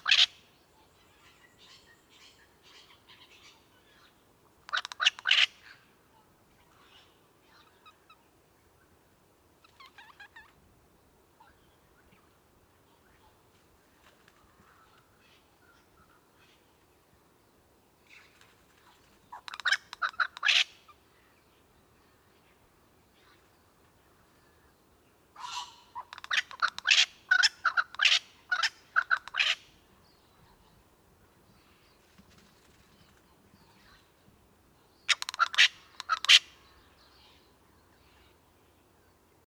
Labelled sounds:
Little Wattlebird (Anthochaera chrysoptera)